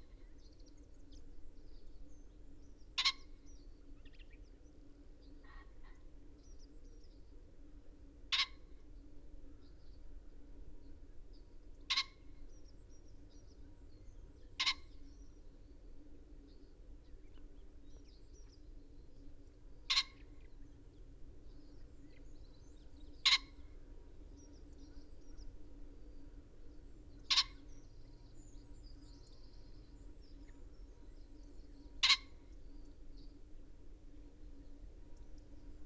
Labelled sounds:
Common Pheasant (Phasianus colchicus)
- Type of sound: call